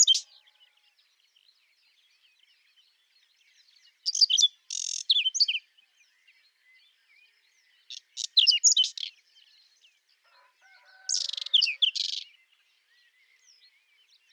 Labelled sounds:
Whinchat (Saxicola rubetra)
- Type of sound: song